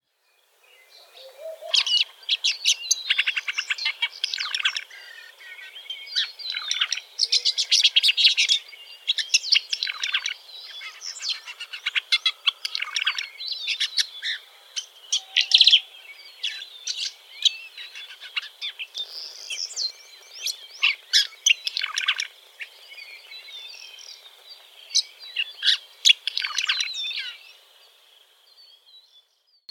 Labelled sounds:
Banded Martin (Neophedina cincta)
- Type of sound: song
- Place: City of Matlosana (near Klerksdorp), Southern DC, North West, South Africa
- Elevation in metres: 1400
- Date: 2021-02-17 06:00